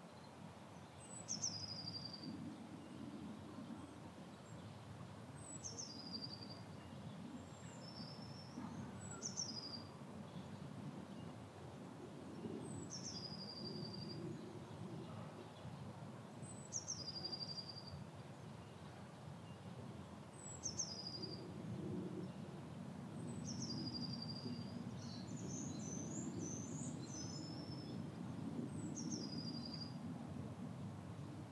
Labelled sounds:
Eurasian Blue Tit (Cyanistes caeruleus)
- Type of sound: song